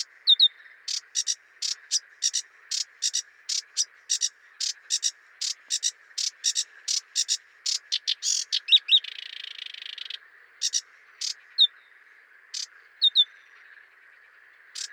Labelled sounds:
Sedge Warbler (Acrocephalus schoenobaenus)
- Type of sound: song